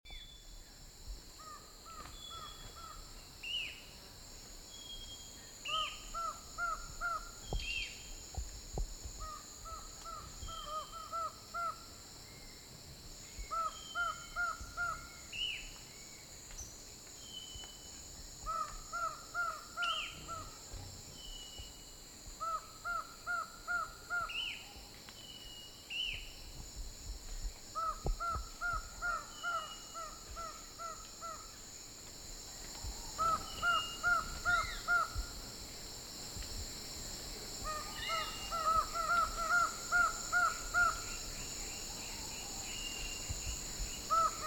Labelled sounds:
White-shouldered Antshrike (Thamnophilus aethiops)